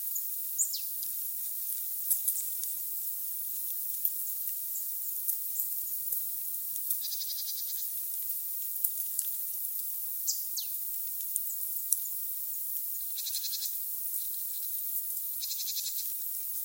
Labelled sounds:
Marsh Tit (Poecile palustris)
- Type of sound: call
- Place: Heiligenberganlage, Heidelberg, Germany
- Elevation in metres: 400
- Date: 2021-11-23 10:31